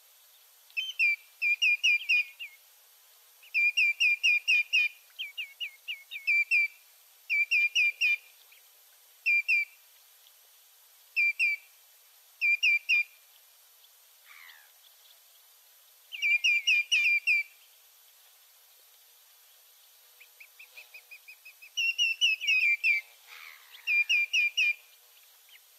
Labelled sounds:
Common Greenshank (Tringa nebularia)
- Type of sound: call